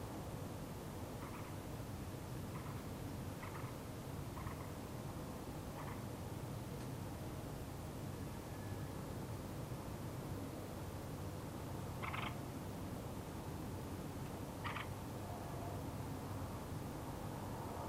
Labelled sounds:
Common Moorhen (Gallinula chloropus)
- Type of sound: flight call
- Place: Dalfsen, Pleijendal (near Dalfsen), Dalfsen, Overijssel, Netherlands
- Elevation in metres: 10
- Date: 2020-03-28 22:47
- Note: Last night I recorded this series of nocturnal flight calls. Has anyone an idea what it could be, maybe a moorhen?